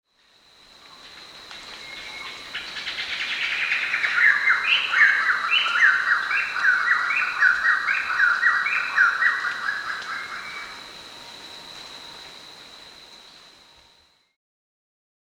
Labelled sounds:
Black-hooded Laughingthrush (Garrulax milleti)
- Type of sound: song
- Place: Deo Nui San, Vietnam
- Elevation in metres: 1300